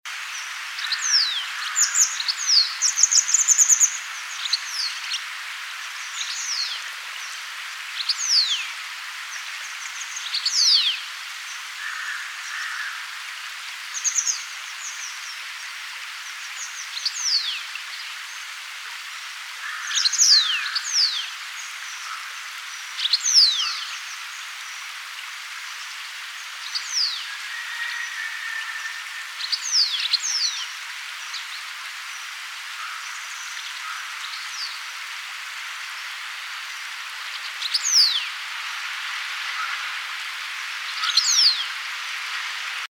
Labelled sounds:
White-browed Wagtail (Motacilla maderaspatensis)
- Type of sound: call, song
- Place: Melghat Tiger Reserve, Maharashtra, India
- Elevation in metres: 650
- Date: 2014-01-25 07:35
- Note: Probably the song at the beginning, followed by calls - one of several birds feeding and interacting in a rocky river bed. See also XC166136, XC166137, which involved the same group of individuals